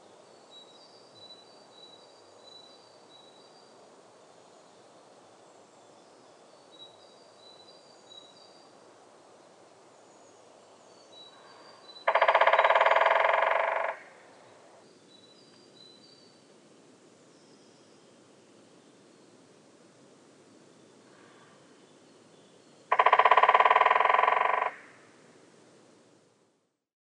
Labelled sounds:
White-backed Woodpecker (Dendrocopos leucotos)
- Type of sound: drumming